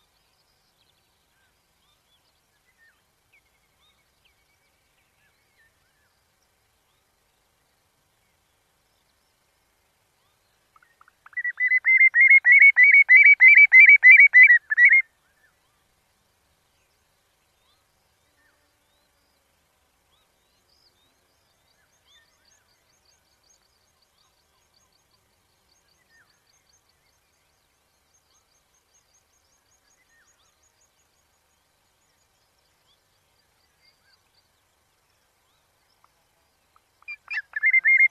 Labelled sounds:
Common Redshank (Tringa totanus)